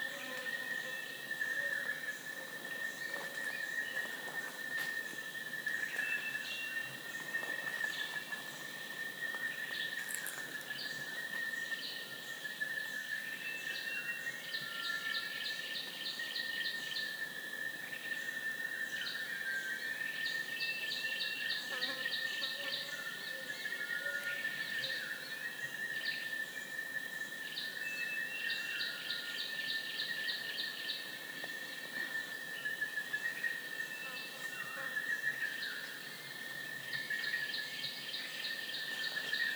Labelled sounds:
Green-breasted Pitta (Pitta reichenowi)
- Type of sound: flight call